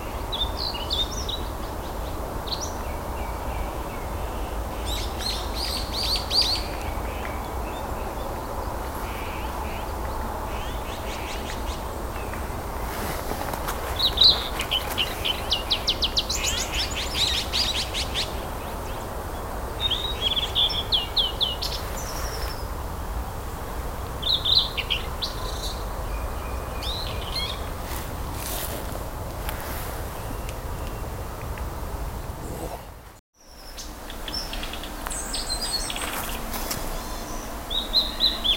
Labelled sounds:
Asian Brown Flycatcher (Muscicapa dauurica)
- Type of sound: song